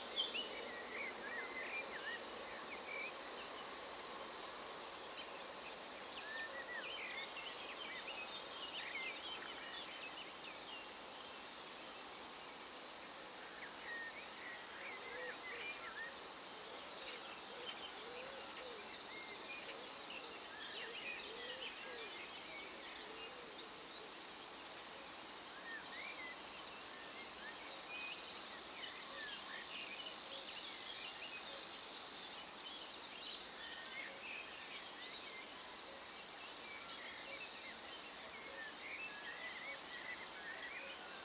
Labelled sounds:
Savi's Warbler (Locustella luscinioides)